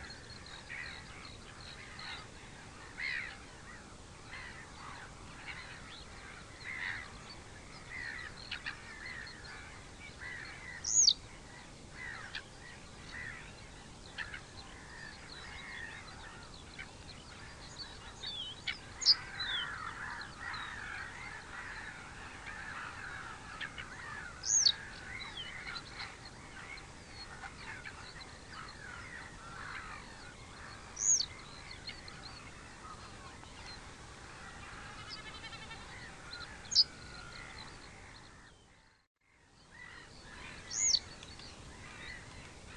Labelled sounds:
Western Yellow Wagtail (Motacilla flava)
- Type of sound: song